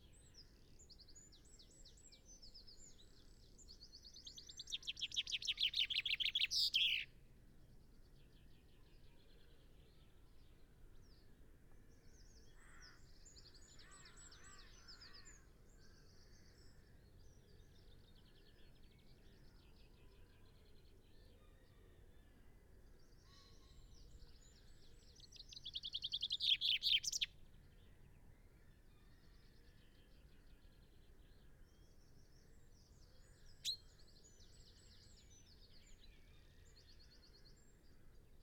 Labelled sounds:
Common Chaffinch (Fringilla coelebs)